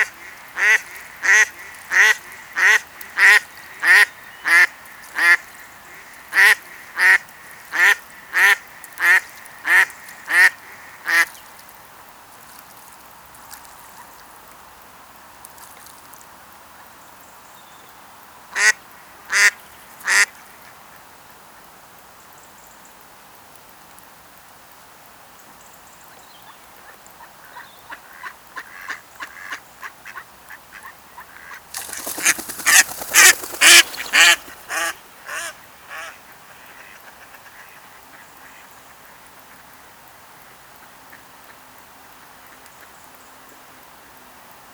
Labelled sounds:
Mallard (Anas platyrhynchos)